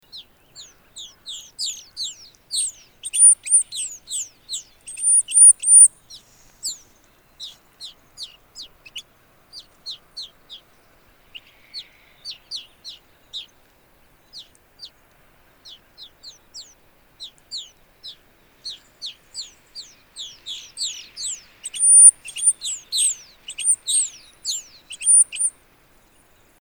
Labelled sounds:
Brown-capped Rosy Finch (Leucosticte australis)
- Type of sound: call
- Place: Silverthorne, Summit Co., Colorado, United States
- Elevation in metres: 2880
- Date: 2011-04-29 11:30
- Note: natural vocalization; all the call types in this cut are from the same male bird